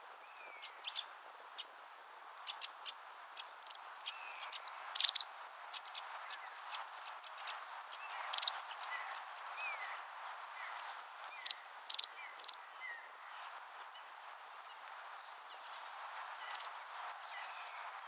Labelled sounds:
White Wagtail (Motacilla alba)
- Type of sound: call
- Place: Gemeinde Koblach (near Koblach), Feldkirch, Vorarlberg, Austria
- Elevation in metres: 420
- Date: 2021-03-20 09:15